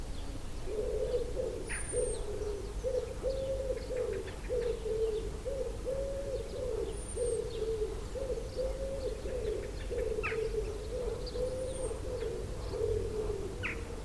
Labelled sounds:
Common Wood Pigeon (Columba palumbus)
- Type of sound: call
- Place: Roosendaal, Roosendaal, Noord-Brabant, Netherlands
- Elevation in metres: 10
- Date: 2020-04-19 08:10